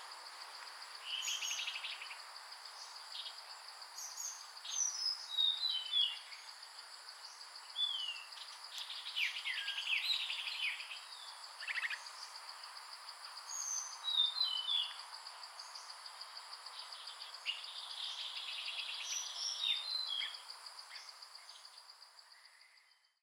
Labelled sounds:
Common Iora (Aegithina tiphia)